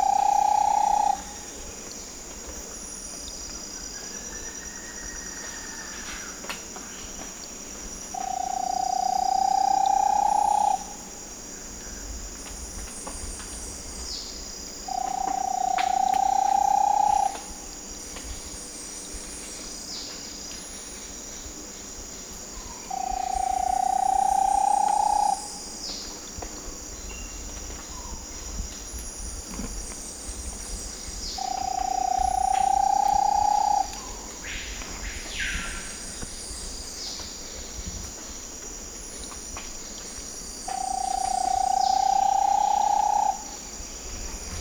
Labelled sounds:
Bahia Tapaculo (Eleoscytalopus psychopompus)
- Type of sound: song